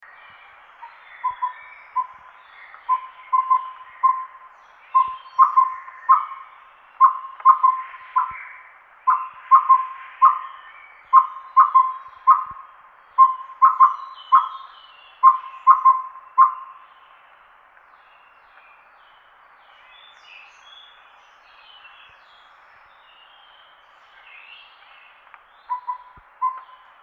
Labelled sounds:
Collared Owlet (Taenioptynx brodiei)
- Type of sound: song
- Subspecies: brodiei
- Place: Cuc Phuong National Park, Vietnam
- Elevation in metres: 500
- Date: 2010-03-19